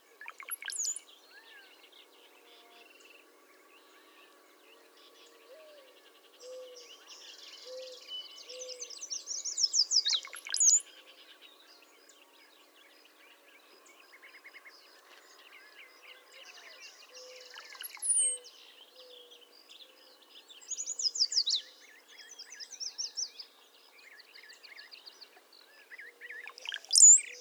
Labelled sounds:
Brown-headed Cowbird (Molothrus ater)